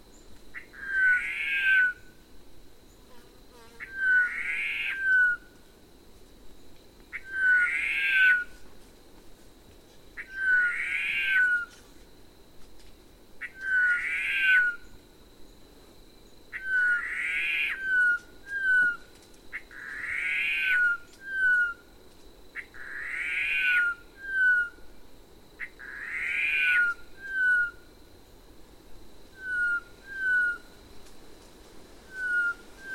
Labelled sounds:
Albertine Sooty Boubou (Laniarius holomelas)
- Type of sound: duet
- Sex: female, male
- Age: adult
- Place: Mgahinga National Park, Kisoro, Uganda
- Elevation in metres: 2400
- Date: 2005-11-20 16:00
- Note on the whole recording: No modification. A pair responded to playback, duetting. Along the trail to Mt. Sabinyo, no exact coordinates